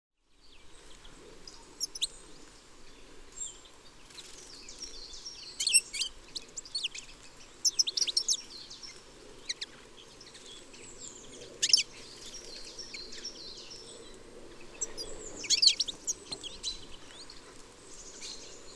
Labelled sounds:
Common Linnet (Linaria cannabina)
- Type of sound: song
- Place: Goirle, Goirle, Noord-Brabant, Netherlands
- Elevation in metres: 20
- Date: 2020-10-11 10:30
- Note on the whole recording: ca 8 ex